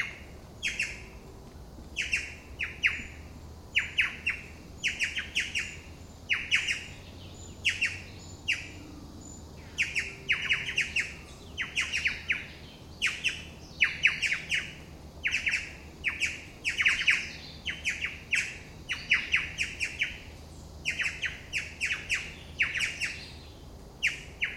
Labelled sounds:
Black-chested Jay (Cyanocorax affinis)
- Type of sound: call